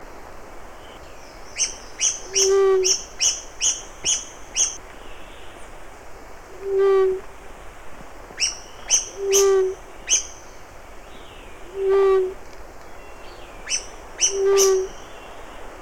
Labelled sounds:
Streak-capped Treehunter (Thripadectes virgaticeps)
- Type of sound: song
- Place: Yacambu NP, Lara, Venezuela
- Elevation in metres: 1300
- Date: 1997-03-08 09:00
- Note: ID certainty 100%. (Archiv. tape 54 side A track 23 seq. A)